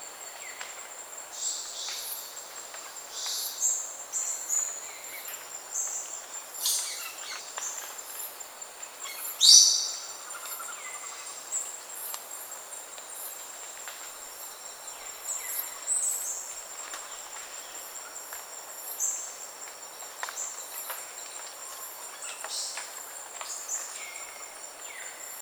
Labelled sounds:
Meek's Lorikeet (Vini meeki)
- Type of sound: call